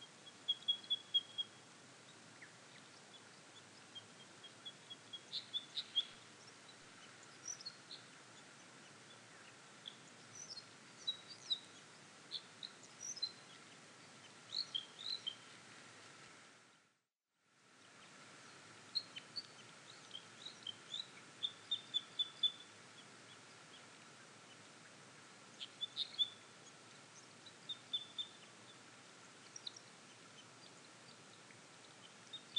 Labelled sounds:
Parrot Crossbill (Loxia pytyopsittacus)
- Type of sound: song